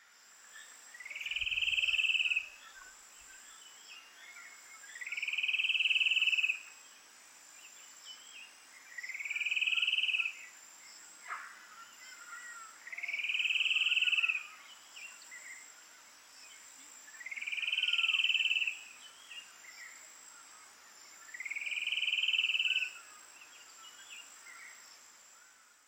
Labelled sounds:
Grey-capped Warbler (Eminia lepida)
- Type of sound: song
- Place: Maruri, Nairobi, Kenya
- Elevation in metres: 1600
- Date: 2015-12-07 18:00